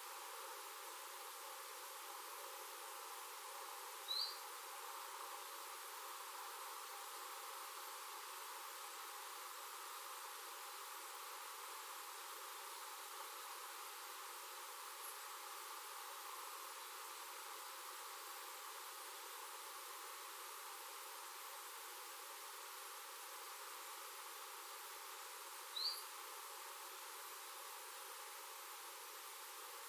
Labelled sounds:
Common Chiffchaff (Phylloscopus collybita)
- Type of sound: call